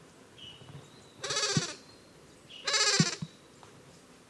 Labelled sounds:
Bay-breasted Cuckoo (Coccyzus rufigularis)
- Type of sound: call
- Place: Rabo de Gato, Independencia, Dominican Republic
- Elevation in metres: 400
- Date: 2016-03-15 08:00